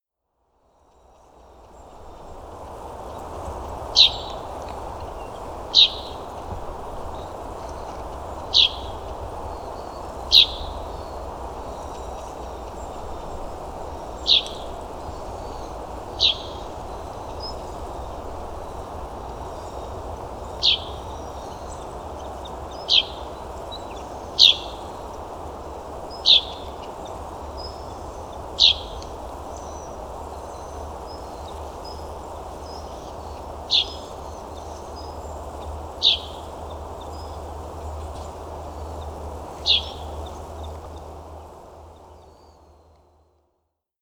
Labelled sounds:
Common Chaffinch (Fringilla coelebs)
- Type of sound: call
- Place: Sila National Park (near Longobucco), Provincia di Cosenza, Calabria, Italy
- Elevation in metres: 1200
- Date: 2021-08-03 17:47